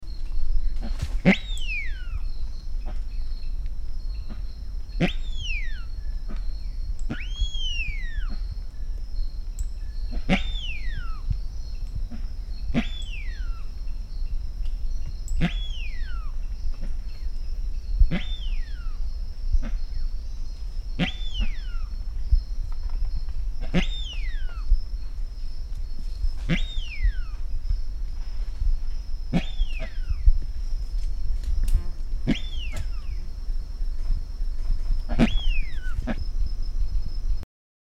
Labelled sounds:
Red-billed Curassow (Crax blumenbachii)
- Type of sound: call
- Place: Ipaba, Ipaba, Minas Gerais, Brazil
- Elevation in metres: 240
- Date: 2015-07-12 10:00